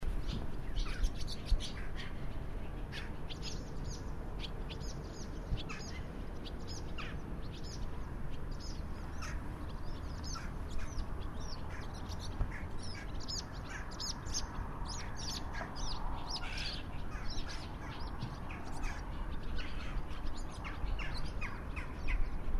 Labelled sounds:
Barn Swallow (Hirundo rustica)
- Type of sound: flight call
- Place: Olsztyn, Olsztyn, warmińsko-mazurskie, Poland
- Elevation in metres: 100
- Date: 2019-09-08 07:00